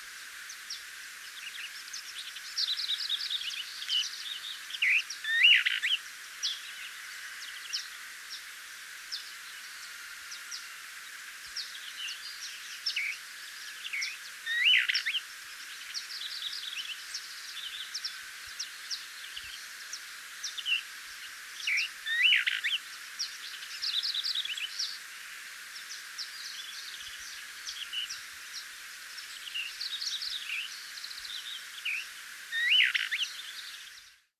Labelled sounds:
Highland Elaenia (Elaenia obscura)
- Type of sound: Dawn song